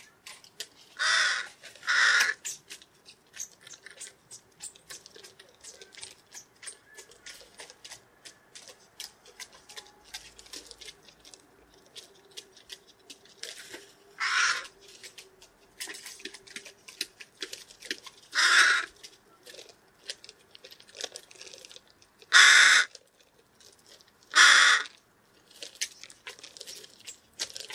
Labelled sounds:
Hooded Crow (Corvus cornix)
- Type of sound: subsong